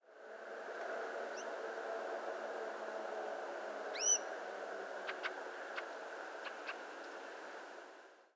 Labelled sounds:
Fieldfare (Turdus pilaris)
- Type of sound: call
- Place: Tychy Hetmańska (near Tychy), Tychy, śląskie, Poland
- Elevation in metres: 260
- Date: 2019-11-24 07:01